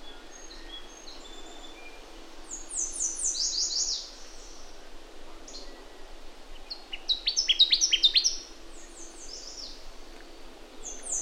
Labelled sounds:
Connecticut Warbler (Oporornis agilis)
- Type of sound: song